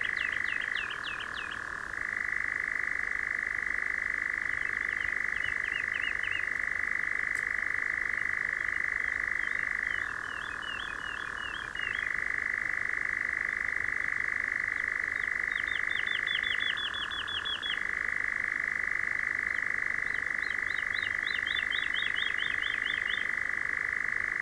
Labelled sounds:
European Nightjar (Caprimulgus europaeus)
- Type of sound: song